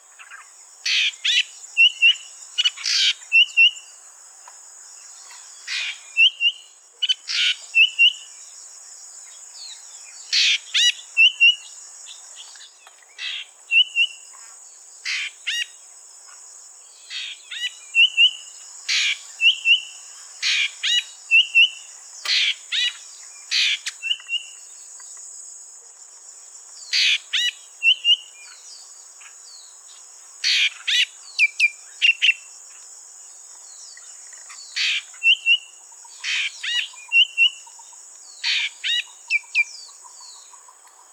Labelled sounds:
Black Drongo (Dicrurus macrocercus)
- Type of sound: song
- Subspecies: cathoecus
- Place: Mai Po NR, New Territories, Hong Kong, China
- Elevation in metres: 10
- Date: 2020-07-30 07:00
- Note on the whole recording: Perched on tree in wetland reserve. Normalised, 8dB NR, 24dB HP 800Hz